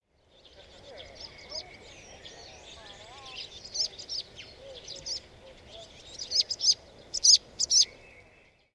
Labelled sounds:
Barn Swallow (Hirundo rustica)
- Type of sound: call
- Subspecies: gutturalis
- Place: Muraviovka Park, Russian Federation
- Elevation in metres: 120
- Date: 2016-05-18 08:11